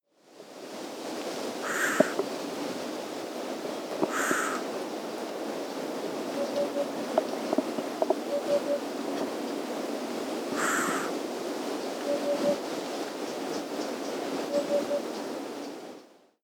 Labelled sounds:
Eurasian Hoopoe (Upupa epops)
- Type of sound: alarm call, song
- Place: Tianjin, Tianjin Shi, China
- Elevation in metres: 10
- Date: 2018-05-14 11:30
- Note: Alarm calls and song from an adult. Two recently fledged juveniles in the area